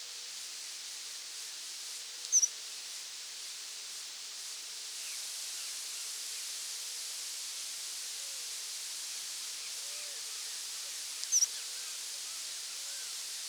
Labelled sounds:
White-headed Marsh Tyrant (Arundinicola leucocephala)
- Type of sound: song
- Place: Rio Araguaia, Parque Estadual do Cantão, Pium, Tocantins, Brazil
- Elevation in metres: 160
- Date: 1999-09-21 7:30
- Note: DCB 280-2